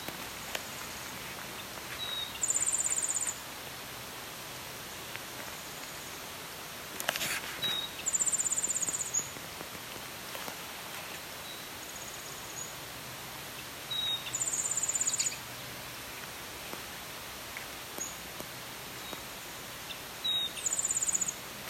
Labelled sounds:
Rufous-winged Sparrow (Peucaea carpalis)
- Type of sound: song
- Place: Saguaro NP east, Pima County, Arizona, United States
- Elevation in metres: 950
- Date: 2018-10-12 11:00
- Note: Sitting in a mesquite tree/bush